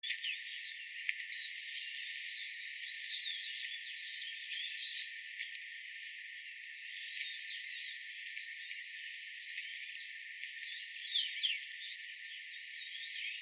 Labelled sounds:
Common Swift (Apus apus)
- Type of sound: flight call
- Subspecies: pekinensis
- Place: Tashkent, Tashkent Province, Uzbekistan
- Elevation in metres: 440
- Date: 2014-05-12 06:30